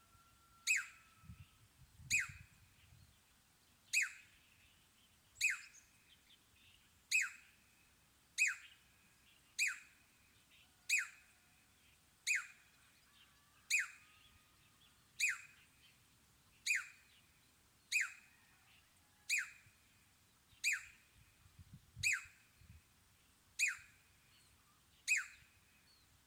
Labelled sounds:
Masked Laughingthrush (Pterorhinus perspicillatus)
- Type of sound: call